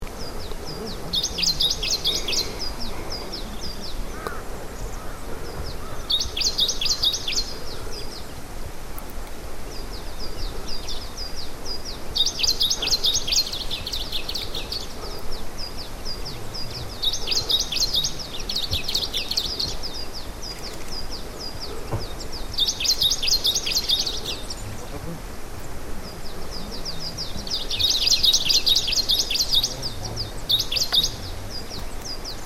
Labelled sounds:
Blanford's Rosefinch (Agraphospiza rubescens)
- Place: Gazam Chu, Bhutan
- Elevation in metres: 3200
- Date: 2011-07-04 10:00